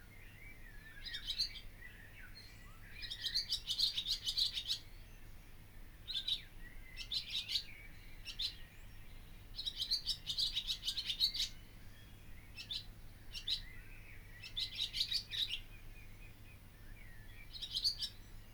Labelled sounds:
Barn Swallow (Hirundo rustica)
- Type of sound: song